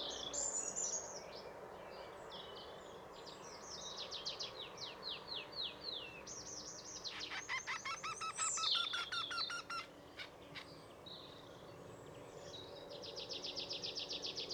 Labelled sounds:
Eurasian Wryneck (Jynx torquilla)
- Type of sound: alarm call, call, flight call
- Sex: female, male
- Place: Saint-Pierre, Jura, Bourgogne-Franche-Comté, France
- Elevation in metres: 900
- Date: 2021-04-20 06:30